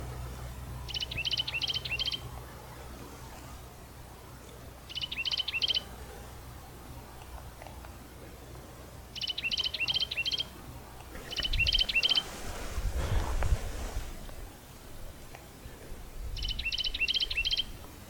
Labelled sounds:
Juniper Titmouse (Baeolophus ridgwayi)
- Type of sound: call
- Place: Montrose, Montrose County, Colorado, United States
- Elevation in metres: 2100
- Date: 2021-04-07 10:00